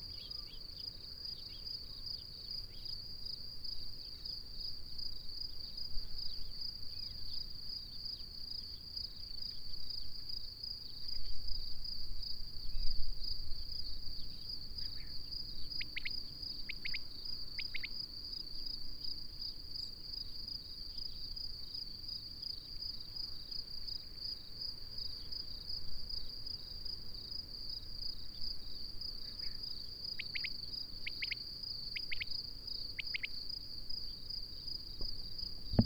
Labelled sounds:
Common Quail (Coturnix coturnix)